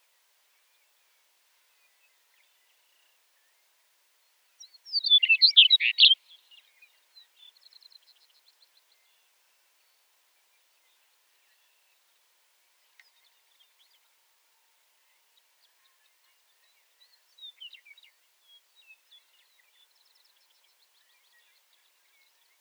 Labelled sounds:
Chestnut-collared Longspur (Calcarius ornatus)